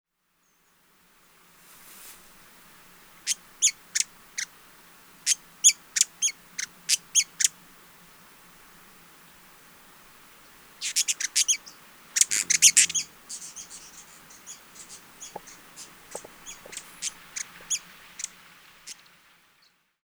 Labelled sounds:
Hyacinth Visorbearer (Augastes scutatus)
- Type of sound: canto
- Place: Trilha do Pico da Lapinha, Brazil
- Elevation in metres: 1445
- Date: 2018-04-08 13:20